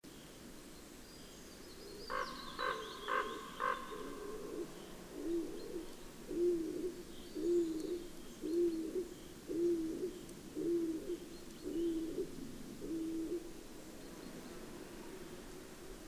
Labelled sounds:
Stock Dove (Columba oenas)
- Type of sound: song
- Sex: male
- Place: Leoncin, Poland
- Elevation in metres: 70
- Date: 2014-07-18 13:00
- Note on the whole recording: 3-4 birds in sub-colony